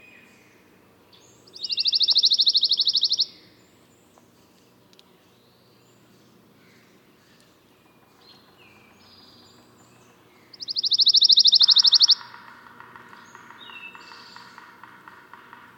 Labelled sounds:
Pine Warbler (Setophaga pinus)
- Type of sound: song
- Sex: male
- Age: adult
- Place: Lancy Brook Wetlands Brookline / Mason, Hillsborough County, New Hampshire, United States
- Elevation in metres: 110
- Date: 2021-06-20 10:30